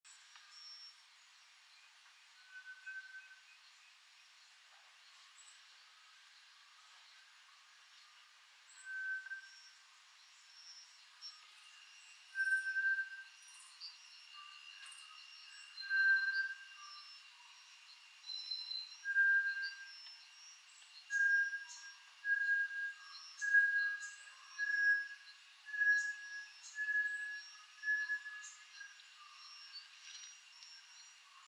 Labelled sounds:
Bartlett's Tinamou (Crypturellus bartletti)
- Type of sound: song
- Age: adult
- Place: Chalalán Lodge, Parque Nacional Madidi, La Paz, Bolivia
- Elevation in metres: 360
- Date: 2023-11-01 04:24
- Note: not seen; one song, the only one heard in a half hour period; one of three pre-dawn recordings, one of which (this one) is pretty much classic Bartlett's, the other two difficult for me, but similar in quality; Dan Lane kindly listened, and believes this is Bartlett's, fitting into a category of the long (often nocturnal) song of Bartlett's; under a large moon, still fully dark in the sense of pre-dawn